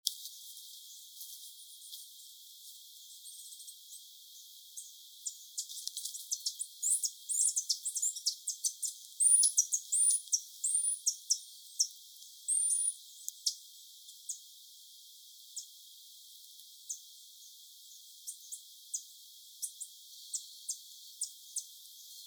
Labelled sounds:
Paradise Tanager (Tangara chilensis)
- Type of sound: call, song, subsong
- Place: Pava Negra Nature Reserve - Florencia, Caquetá., Colombia
- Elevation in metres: 1400
- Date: 2020-12-26 10:30